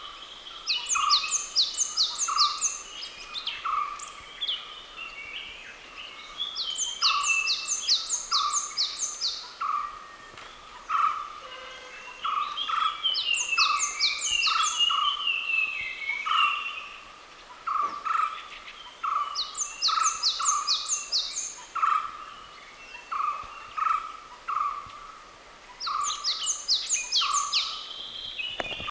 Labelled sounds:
Cinereous Tit (Parus cinereus)
- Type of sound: song
- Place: Nelliyampathi ghat road, India
- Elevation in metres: 180
- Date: 2022-12-04 07:30
- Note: 07:28